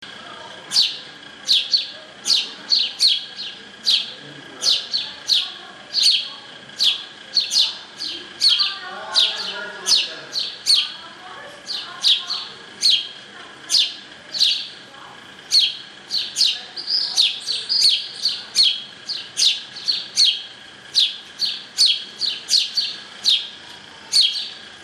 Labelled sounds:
House Sparrow (Passer domesticus)
- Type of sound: call
- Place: Playa Bávaro, Punta Cana, Dominican Republic
- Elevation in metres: 5
- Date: 2012-06-10 06:00